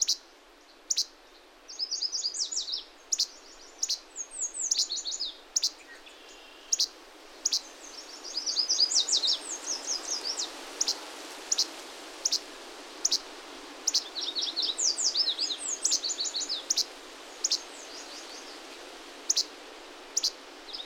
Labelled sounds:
American Yellow Warbler (Setophaga aestiva)